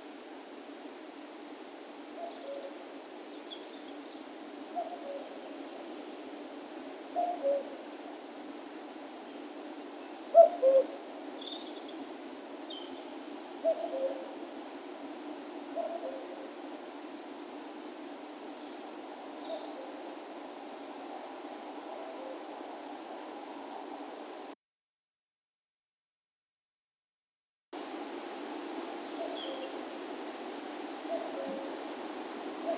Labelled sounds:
Common Cuckoo (Cuculus canorus)
- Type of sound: song